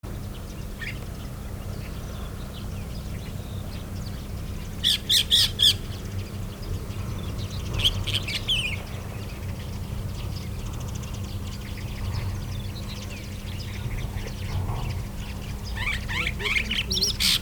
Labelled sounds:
Chestnut-cheeked Starling (Agropsar philippensis)
- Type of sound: call, song
- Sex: male
- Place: Khasan, Khasanskiy rayon, Primorskiy kray, Russian Federation
- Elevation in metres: 30
- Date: 2015-05-13 11:00